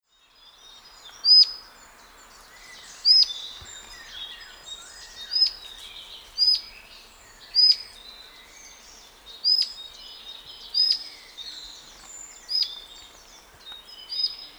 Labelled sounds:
Collared Flycatcher (Ficedula albicollis)
- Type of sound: call
- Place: Naturpark Stromberg-Heuchelberg, Baden-Württemberg, Germany
- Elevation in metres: 300
- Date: 2015-04-26
- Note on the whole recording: Orchard close to deciduous forest. Noon